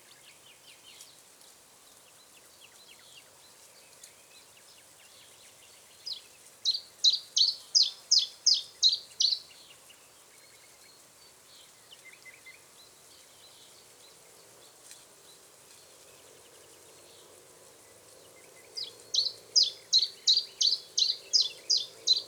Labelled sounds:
Common Chiffchaff (Phylloscopus collybita)
- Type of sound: song